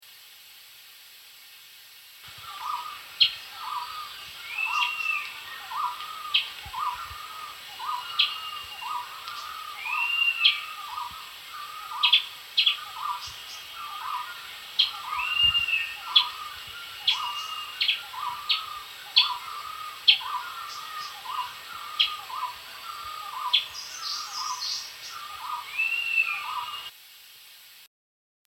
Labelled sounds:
Martens's Warbler (Phylloscopus omeiensis)
- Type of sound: ? call
- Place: Thailand